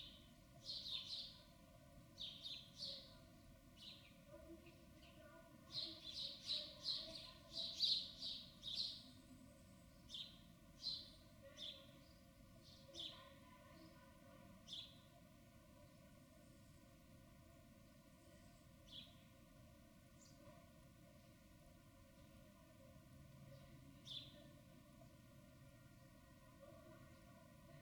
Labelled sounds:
House Sparrow (Passer domesticus)